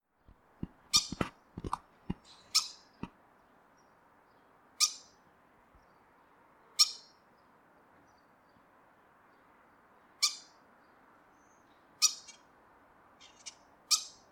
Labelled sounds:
Common Starling (Sturnus vulgaris)
- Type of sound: song
- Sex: male
- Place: Gurranabraher, Cork City, County Cork, Ireland
- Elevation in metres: 70
- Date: 2021-02-16 15:50
- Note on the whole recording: Some apparently crystallised song from a male Common Starling perched on a pillar in the front garden, including mimicry of, among others, Eurasian Curlew, Eurasian Oystercatcher, Eurasian Wren, Common Blackbird, Blue Tit, Pied Wagtail and probably more, also some elements that almost sound like attempts at mimicry of human speech at one point. Noise reduction applied, otherwise the recording is as made. Some interference from a passing car at one stage